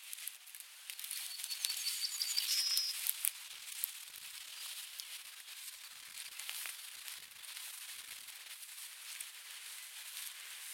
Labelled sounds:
Yellowhammer (Emberiza citrinella)
- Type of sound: song